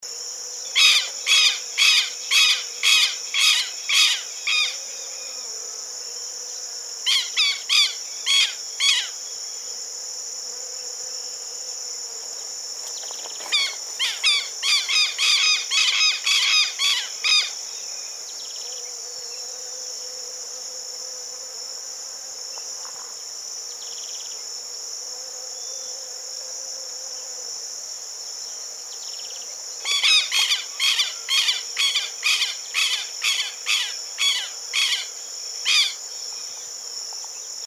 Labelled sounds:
Southern Lapwing (Vanellus chilensis)
- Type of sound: call
- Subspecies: lampronotus
- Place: Reserva Ecológica de Guapiaçu, RJ, Brazil
- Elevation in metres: 30
- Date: 2005-04-09 09:15
- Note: Two birds calling at the same time